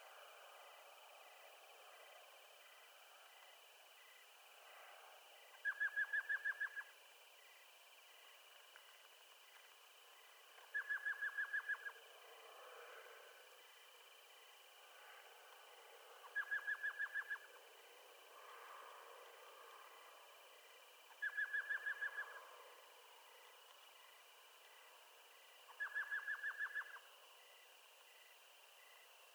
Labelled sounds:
Elf Owl (Micrathene whitneyi)
- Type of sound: song